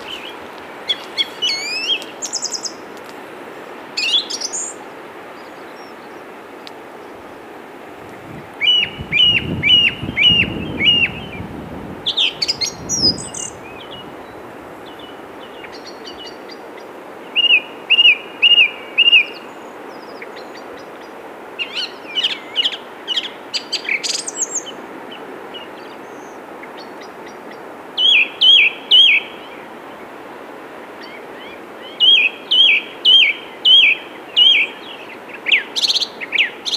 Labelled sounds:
Song Thrush (Turdus philomelos)
- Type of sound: song